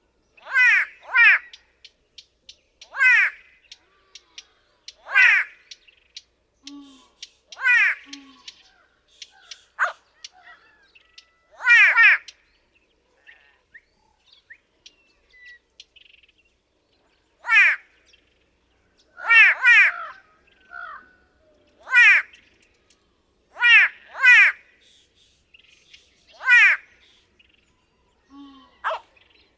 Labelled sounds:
White-bellied Go-away-bird (Crinifer leucogaster)
- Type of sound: call